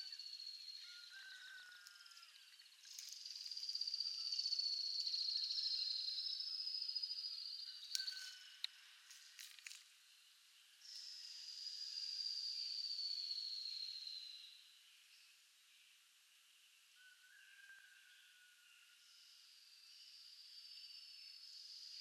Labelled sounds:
White-striped Woodcreeper (Lepidocolaptes leucogaster)
- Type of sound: song